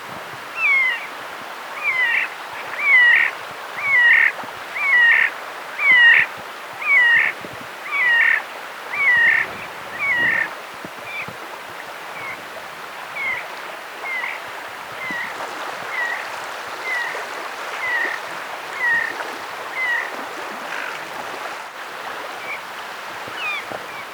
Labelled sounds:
Horned Grebe (Podiceps auritus)
- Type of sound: alarm call, call, kiaw call
- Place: Northeastern Region, Iceland
- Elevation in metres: 280
- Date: 2018-07-28 21:00